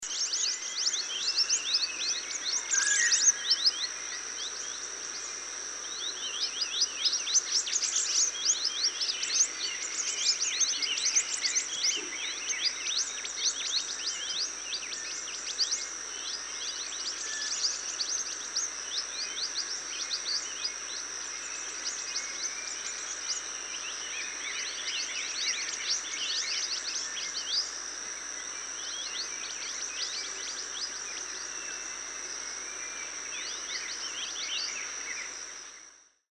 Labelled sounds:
Orange Minivet (Pericrocotus flammeus)
- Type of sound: call
- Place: Kudawa area, Sri Lanka
- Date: 2016-03-31 7:00